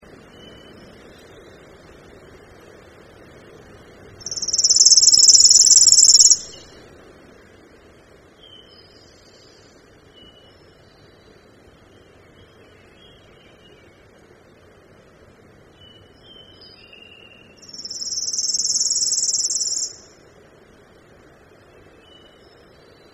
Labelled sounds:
Worm-eating Warbler (Helmitheros vermivorum)
- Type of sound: song
- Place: Roanoke, VA, United States
- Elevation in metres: 500
- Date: 2005-05-05 9:00